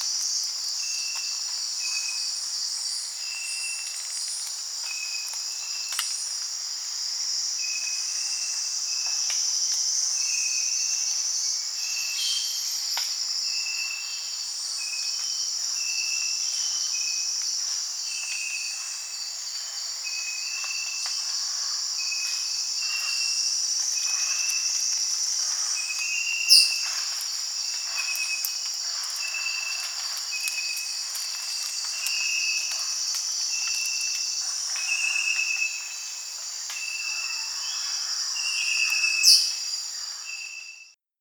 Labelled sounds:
American Pygmy Kingfisher (Chloroceryle aenea)
- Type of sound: call